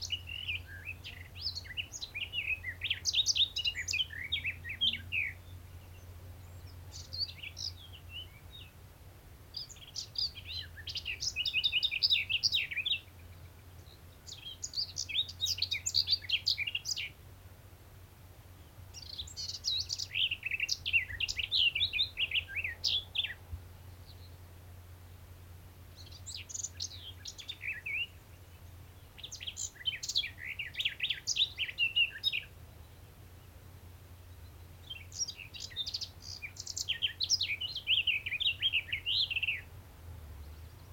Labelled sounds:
Garden Warbler (Sylvia borin)
- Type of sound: song